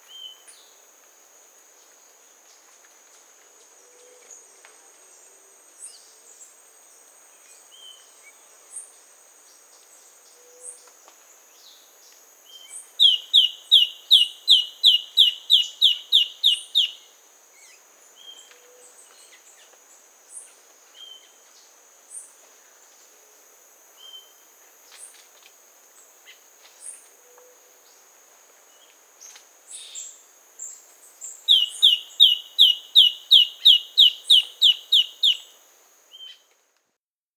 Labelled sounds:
Bare-crowned Antbird (Gymnocichla nudiceps)
- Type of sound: song